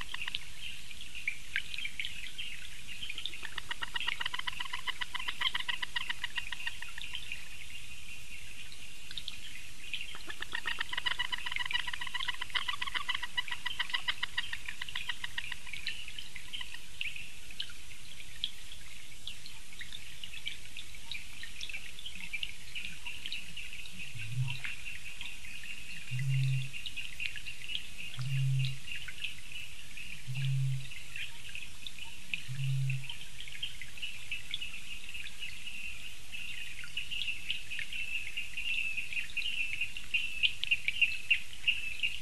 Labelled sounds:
Eurasian Bittern (Botaurus stellaris)